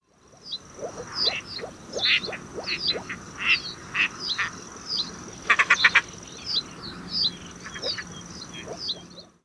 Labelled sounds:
Gadwall (Mareca strepera)
- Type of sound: flight call
- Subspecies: strepera
- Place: Fieler Moor, Dithmarschen, Schleswig-Holstein, Germany
- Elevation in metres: 0
- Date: 2013-04-26 05:07
- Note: In bogland with reeds, ditches and shrubs. Sound trapped. First female calls, finally a male call